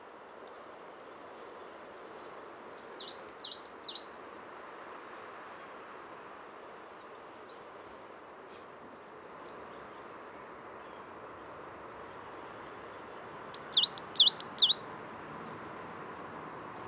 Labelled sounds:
Coal Tit (Periparus ater)
- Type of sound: song
- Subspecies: ater
- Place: Silifke, Mersin, Turkey
- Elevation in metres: 950
- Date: 2023-05-05 12:00